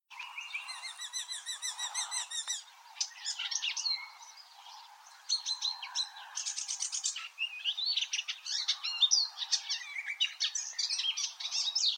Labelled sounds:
Icterine Warbler (Hippolais icterina)
- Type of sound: song
- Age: adult
- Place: Dragotin, Općina Trnava, Osječko-baranjska županija, Croatia
- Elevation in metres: 130
- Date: 2020-05-11 13:00